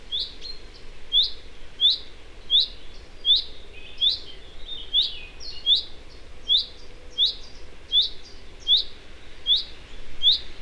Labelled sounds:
Common Redstart (Phoenicurus phoenicurus)
- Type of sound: call
- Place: Bernissart, Hainaut, Wallonie, Belgium
- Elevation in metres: 20
- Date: 2020-05-15 12:00
- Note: Windy conditions, +10dB, Telinga Pro 5 + Mixpre 3